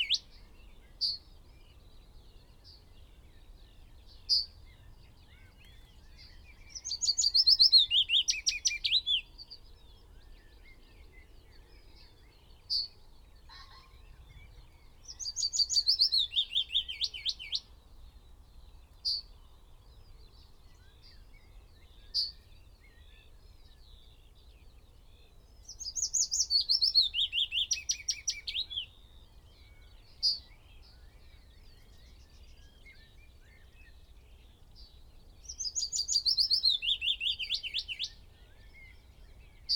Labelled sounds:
Willow Warbler (Phylloscopus trochilus)
- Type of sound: song